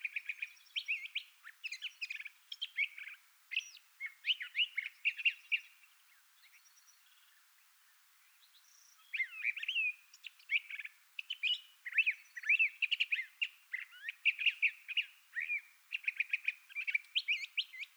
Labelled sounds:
Curve-billed Thrasher (Toxostoma curvirostre)